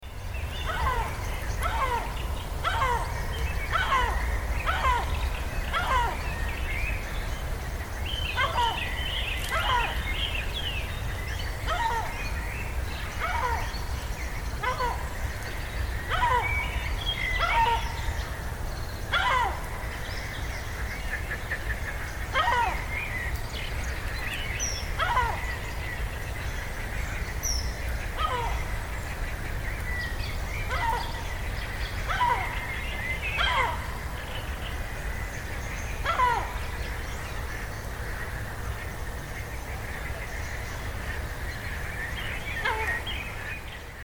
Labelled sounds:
Yellow-legged Gull (Larus michahellis)
- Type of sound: call
- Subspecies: michahellis
- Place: Marais de l'Etournel, Pougny, Ain, France
- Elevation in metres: 340
- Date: 2012-04-10 20:00